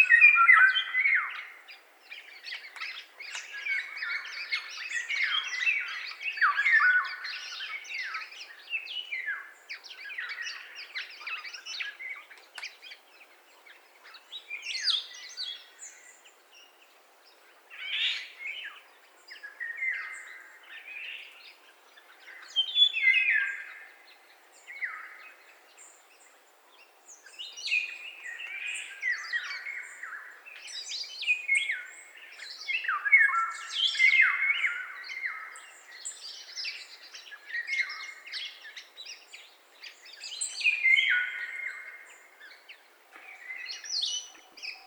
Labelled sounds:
Eurasian Golden Oriole (Oriolus oriolus)